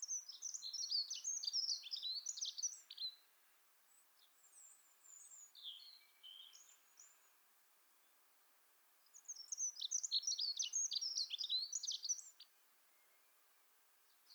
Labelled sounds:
Dunnock (Prunella modularis)
- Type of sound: song